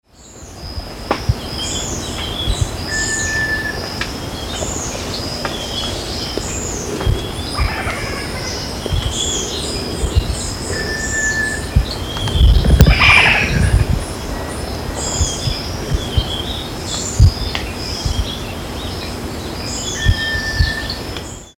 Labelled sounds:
Black Solitaire (Entomodestes coracinus)
- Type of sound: song
- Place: Carchi: Chilma, Ecuador
- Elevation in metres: 2250
- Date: 2002-02-28 18:15